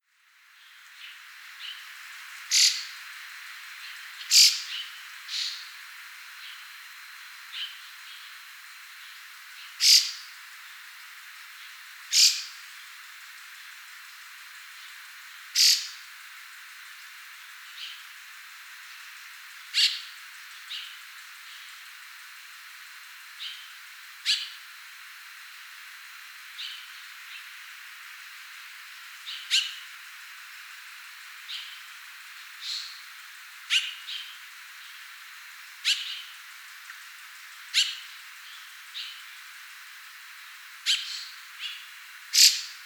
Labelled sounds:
Austral Thrush (Turdus falcklandii)
- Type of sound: alarm call, call
- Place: Parque San Borja, Santiago, Región Metropolitana, Chile
- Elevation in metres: 600
- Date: 2020-04-27 07:00
- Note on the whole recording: F1 Shotgun capture